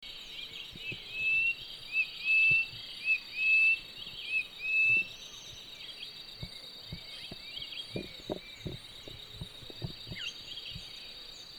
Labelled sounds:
White-bellied Seedeater (Sporophila leucoptera)
- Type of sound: song, variation song
- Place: Porto Seguro, Bahia, Brazil
- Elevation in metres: 80
- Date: 2016-09-02 07:00